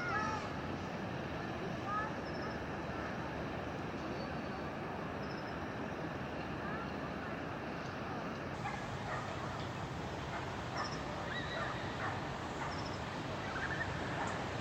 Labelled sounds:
Dunnock (Prunella modularis)
- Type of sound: flight call